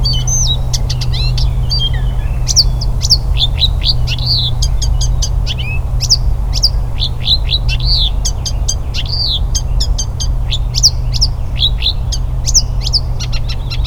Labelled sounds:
Blyth's Reed Warbler (Acrocephalus dumetorum)
- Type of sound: song